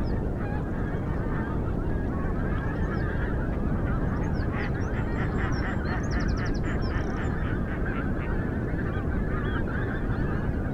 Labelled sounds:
Pink-footed Goose (Anser brachyrhynchus)